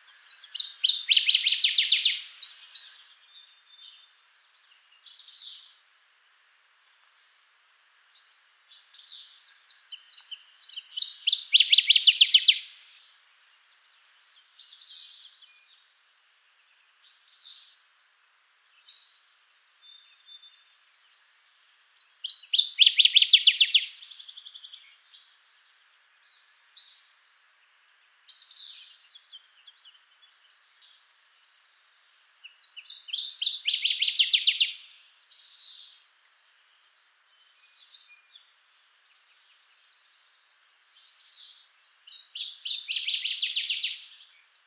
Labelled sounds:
Northern Waterthrush (Parkesia noveboracensis)
- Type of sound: song